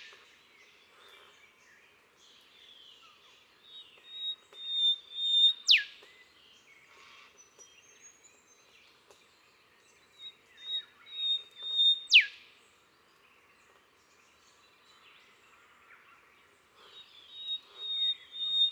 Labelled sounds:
Australian Golden Whistler (Pachycephala pectoralis)
- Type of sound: song